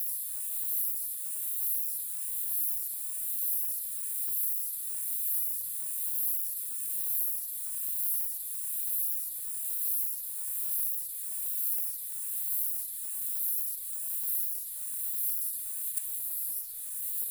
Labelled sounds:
Stripe-winged Grasshopper (Stenobothrus lineatus)
- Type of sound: courtship song